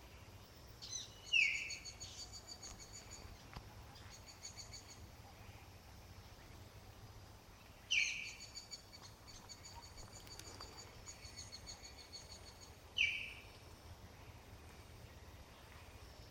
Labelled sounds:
Heart-spotted Woodpecker (Hemicircus canente)
- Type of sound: call, song
- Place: Khao Yai National Park, Nakhon Ratchasima, Thailand
- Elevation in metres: 750
- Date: 2017-07-22 05:29